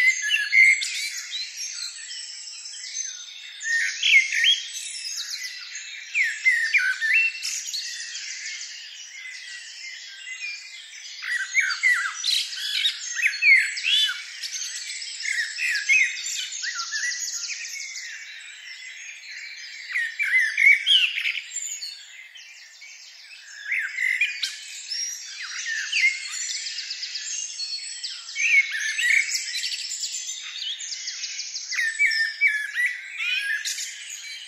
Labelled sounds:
Common Blackbird (Turdus merula)
- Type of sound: song